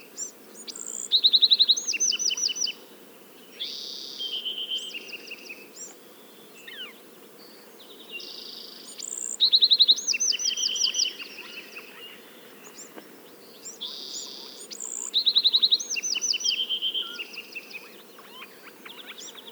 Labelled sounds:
Bewick's Wren (Thryomanes bewickii)
- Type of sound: song